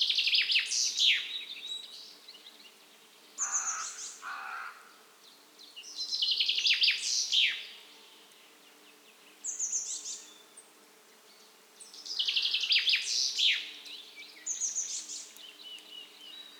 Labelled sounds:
Common Chaffinch (Fringilla coelebs)
- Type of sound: song